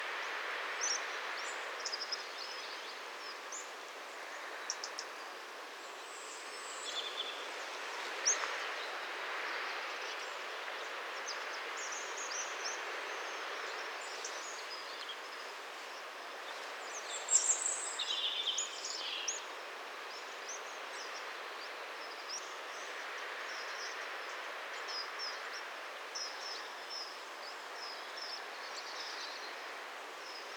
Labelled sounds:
European Rock Pipit (Anthus petrosus)
- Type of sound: flight call
- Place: Île-de-Sein, Finistère, Bretagne, France
- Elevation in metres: 0
- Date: 2022-10-11 08:30